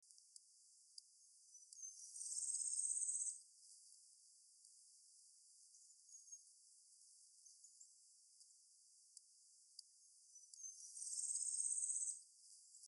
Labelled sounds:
Yellow-faced Grassquit (Tiaris olivaceus)
- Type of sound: subsong
- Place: Florencia, Caquetá, Colombia
- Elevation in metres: 1700
- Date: 2020-05-20 15:30